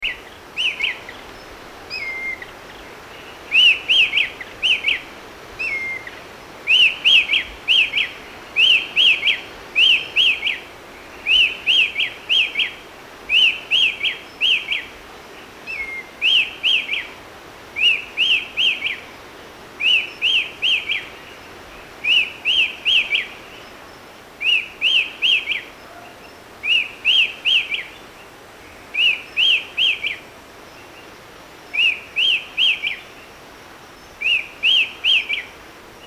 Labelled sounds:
Rufous-tailed Attila (Attila phoenicurus)
- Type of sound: song
- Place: Santa Catarina; Salto do Pirai, near Joinville, Brazil
- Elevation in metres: 1600
- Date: 1997-12-12
- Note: Previously published on AVoCet as AV8161. Certainty: 100%. ID determined by: not specifically indicated; recordist normally sees birds recorded and indicates if any question; matches XC cuts. GPS: estimate from Google Earth. Habitat: logged-over forest. could be calls